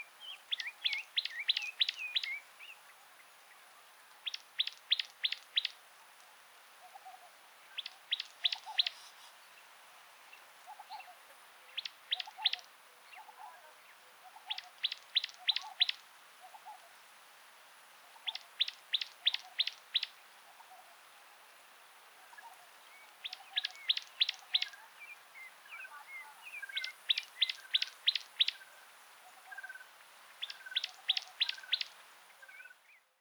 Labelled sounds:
Grey-backed Camaroptera (Camaroptera brevicaudata)
- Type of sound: song